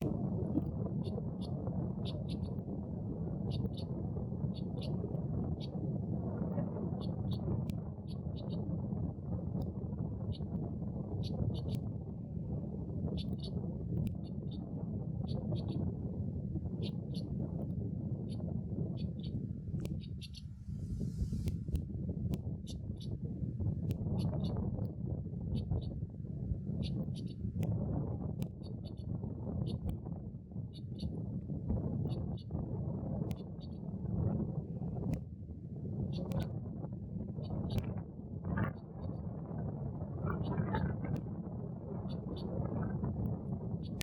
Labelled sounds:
Arabian Wheatear (Oenanthe lugentoides)
- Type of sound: alarm call
- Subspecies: boscaweni
- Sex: male
- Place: Kizetakhayf, Dhofar Governorate, Oman
- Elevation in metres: 650
- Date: 2017-08-30 09:00
- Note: Severe wind noise; reduced in Audacity but the result is poor